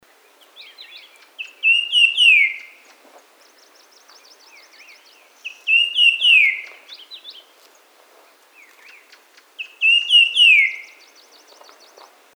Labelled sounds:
Elliot's Laughingthrush (Trochalopteron elliotii)
- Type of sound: song
- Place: Emei Shan summit (Leshan), Sichuan, China
- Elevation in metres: 3000
- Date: 2014-05-28 08:19